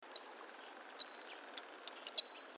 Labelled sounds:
Madagascar Grebe (Tachybaptus pelzelnii)
- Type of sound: call
- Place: Bemenavika, Madagascar
- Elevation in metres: 1700
- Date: 2019-08-13